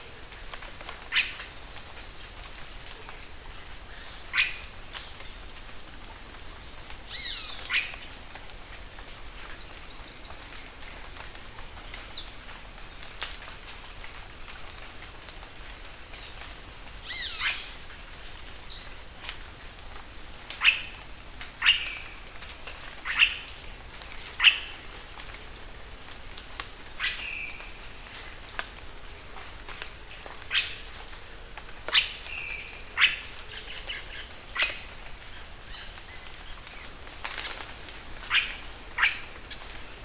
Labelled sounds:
Red-rumped Cacique (Cacicus haemorrhous)
- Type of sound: call
- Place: Ubatuba - Folha Seca road, Sao Paulo, Brazil
- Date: 2004-07-23 09:45
- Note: ID certainty 100%. (Archiv. tape 322 side A track 18 seq. A)